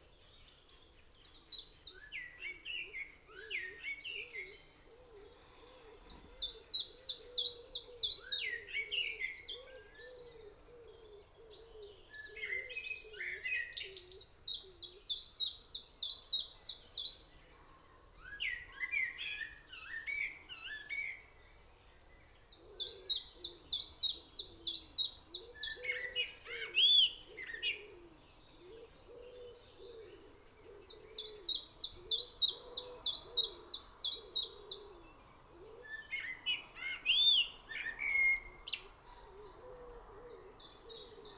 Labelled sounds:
Common Chiffchaff (Phylloscopus collybita)
- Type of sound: song